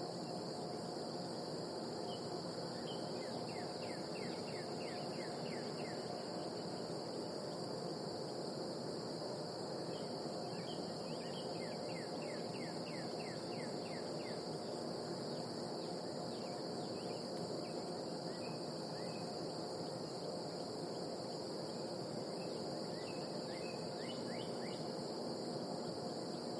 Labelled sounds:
Northern Cardinal (Cardinalis cardinalis)